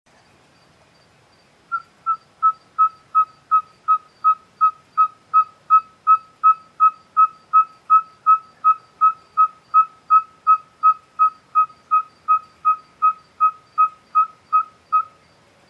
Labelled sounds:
Ferruginous Pygmy Owl (Glaucidium brasilianum)
- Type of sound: song
- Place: Reserva do Setor Sítio de Recreio Caraíbas-Goiânia, Goiás, Brazil
- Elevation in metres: 750
- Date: 2017-12-21 18:53